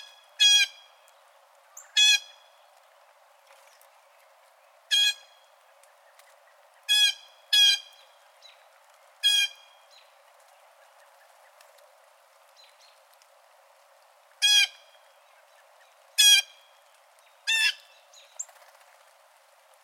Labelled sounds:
Blue Jay (Cyanocitta cristata)
- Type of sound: call